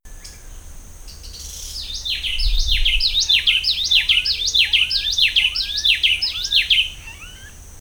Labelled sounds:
Isthmian Wren (Cantorchilus elutus)
- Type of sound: call, song
- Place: San Francisco Nature Reserve, Torti, Panama
- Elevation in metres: 320
- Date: 2017-10-11 08:09
- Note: The churr was followed immediately by the song. This was the only song this bird sang during the 15 minutes I was in the area. Recording was normalized to -6 dB